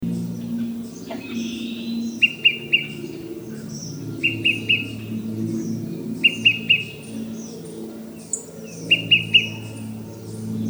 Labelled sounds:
Olive-sided Flycatcher (Contopus cooperi)
- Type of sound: call
- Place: Monson Center, Hollis, Hillsborough County, New Hampshire, United States
- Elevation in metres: 170
- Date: 2018-07-02 11:00